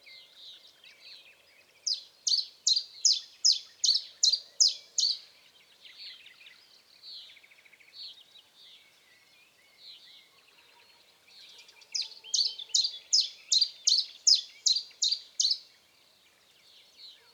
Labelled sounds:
Common Chiffchaff (Phylloscopus collybita)
- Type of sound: song